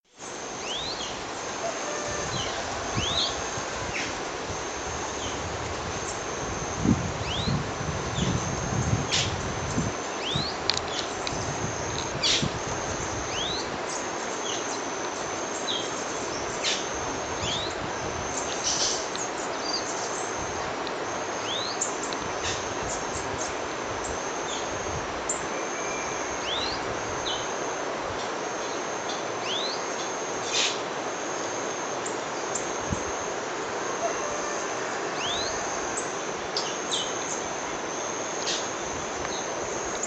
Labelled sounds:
Long-tailed Tyrant (Colonia colonus)
- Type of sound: call
- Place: Santa María, Boyacá, Colombia
- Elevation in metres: 800
- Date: 2016-06-28 14:46